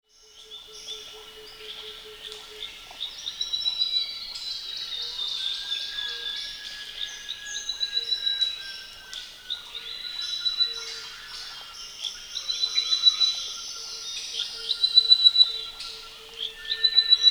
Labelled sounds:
Ituri Batis (Batis ituriensis)
- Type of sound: song
- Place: Budongo Forest, Uganda
- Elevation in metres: 1100
- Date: 2018-07-22 09:30
- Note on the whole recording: Songs from the same bird as in XC433658